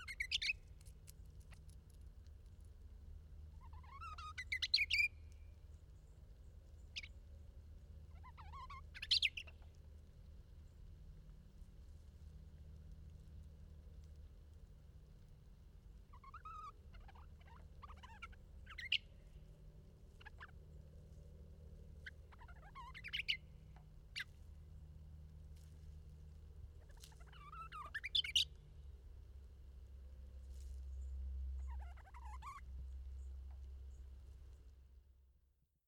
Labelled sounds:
Manchurian Bush Warbler (Horornis canturians)